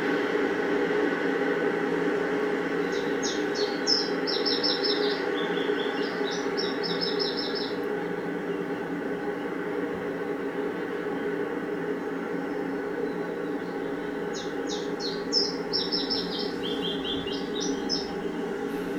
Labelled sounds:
Common Chiffchaff (Phylloscopus collybita)
- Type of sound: song